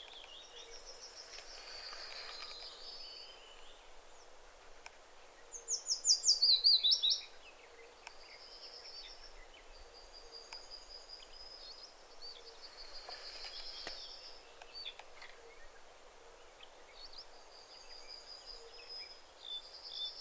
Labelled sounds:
Bluethroat (Luscinia svecica)
- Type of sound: song